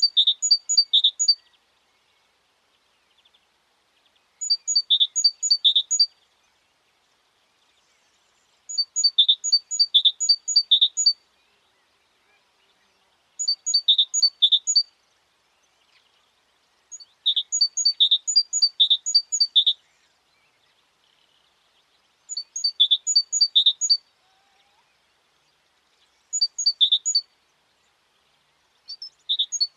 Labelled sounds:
Great Tit (Parus major)
- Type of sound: song